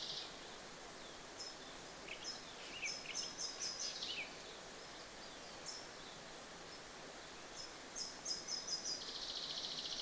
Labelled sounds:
Knysna Warbler (Bradypterus sylvaticus)
- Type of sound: song
- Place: Hessequa Local Municipality (near Barrydale), Overberg District Municipality, Western Cape, South Africa
- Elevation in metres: 400
- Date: 2021-10-15 11:30